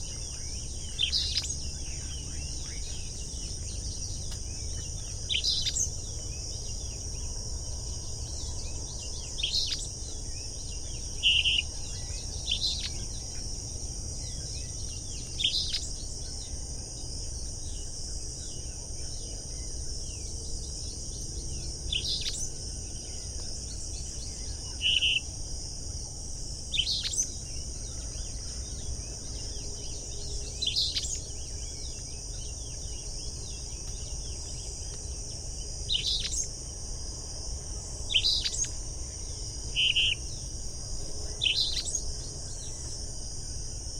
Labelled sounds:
Yellow-throated Euphonia (Euphonia hirundinacea)
- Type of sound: song